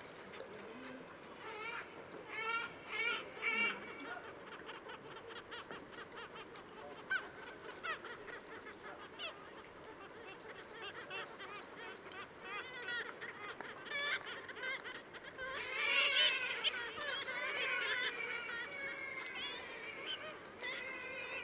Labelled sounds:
Black-legged Kittiwake (Rissa tridactyla)
- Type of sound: call